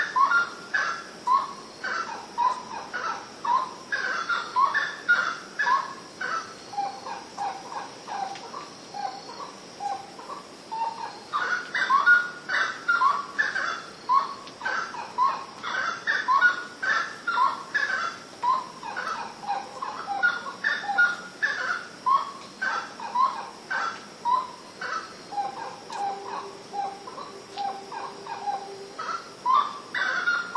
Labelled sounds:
Grey-cowled Wood Rail (Aramides cajaneus)
- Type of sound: song